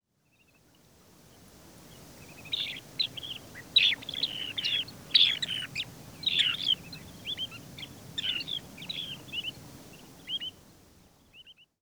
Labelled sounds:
Dunlin (Calidris alpina)
- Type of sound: call, flight call
- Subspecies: sakhalina
- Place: Jiuduansha Wetland National Nature Reserve, Shanghai, China
- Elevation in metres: 0
- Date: 2023-09-07 18:19